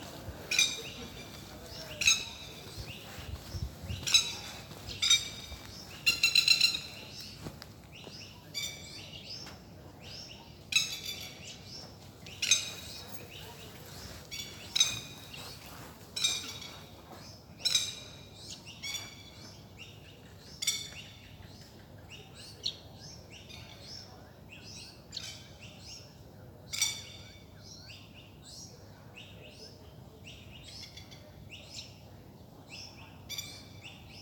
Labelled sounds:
Masked Lapwing (Vanellus miles)
- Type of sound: alarm call
- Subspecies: miles
- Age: adult
- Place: Charles Darwin University, Darwin Municipality, Northern Territory, Australia
- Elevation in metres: 10
- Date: 2021-11-05 16:56
- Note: call used to ward off human observer